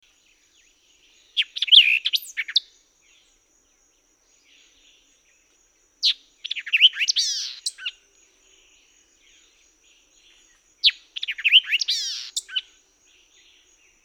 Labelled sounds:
Thick-billed Vireo (Vireo crassirostris)
- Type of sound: song
- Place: Maiden Hair Coppice, North Andros, Bahamas
- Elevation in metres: 20
- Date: 2016-05-22 07:00